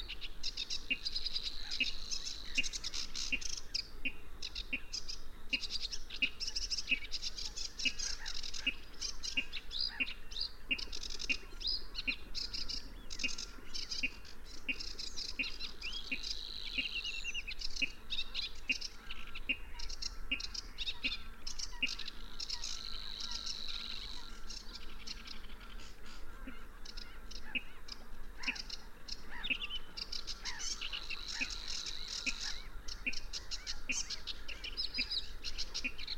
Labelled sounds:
Water Rail (Rallus aquaticus)
- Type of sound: call